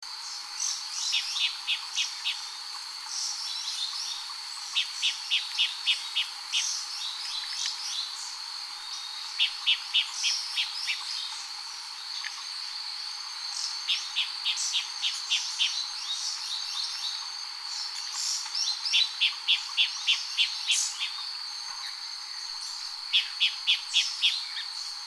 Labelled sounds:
Fuscous Flycatcher (Cnemotriccus fuscatus)
- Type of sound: song
- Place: Porto Seguro, Bahia, Brazil
- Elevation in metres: 80
- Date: 2017-05-17 05:30
- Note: FCF2100 - Fonoteca Casa da Floresta